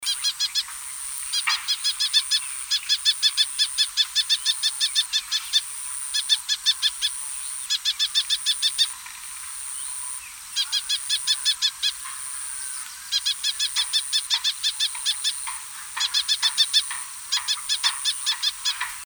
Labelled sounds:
Ashy Prinia (Prinia socialis)
- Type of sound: call
- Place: Tiswadi (near Chorao), North Goa, Goa, India
- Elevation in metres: 10
- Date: 2017-12-08 18:00